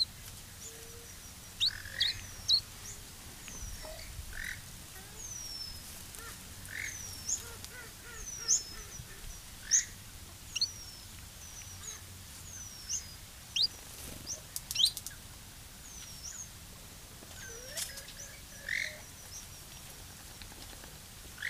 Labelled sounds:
Common Chiffchaff (Phylloscopus collybita)